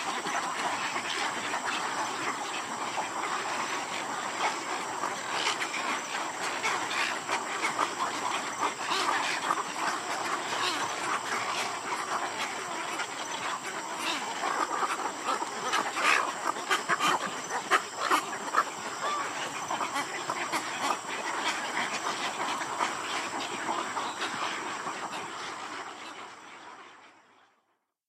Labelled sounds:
Western Cattle Egret (Bubulcus ibis)
- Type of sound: call